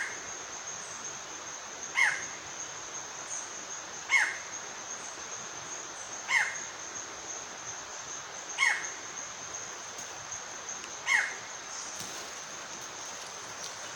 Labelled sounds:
Barred Forest Falcon (Micrastur ruficollis)
- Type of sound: song